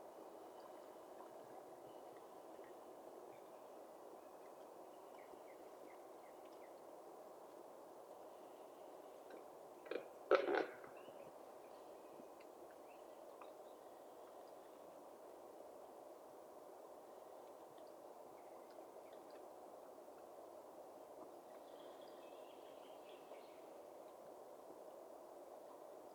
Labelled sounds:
Western Capercaillie (Tetrao urogallus)